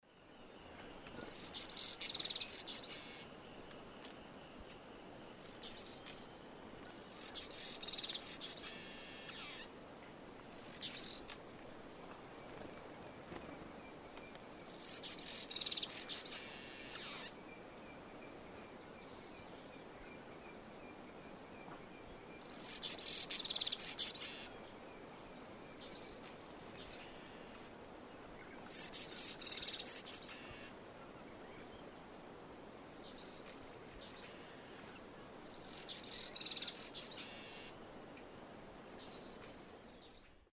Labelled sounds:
Slaty Finch (Haplospiza rustica)
- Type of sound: song
- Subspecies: rustica
- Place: Zamora-Chinchipe: Tapichalaca reserve, Ecuador
- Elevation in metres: 2550